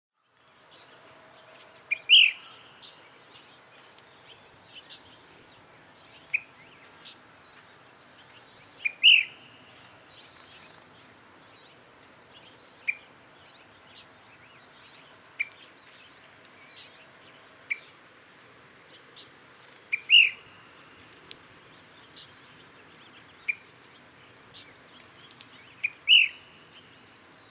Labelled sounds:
Ash-throated Flycatcher (Myiarchus cinerascens)
- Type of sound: call
- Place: Rice Canyon, Chula Vista, San Diego County, California, United States
- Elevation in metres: 90
- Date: 2019-06-19 08:23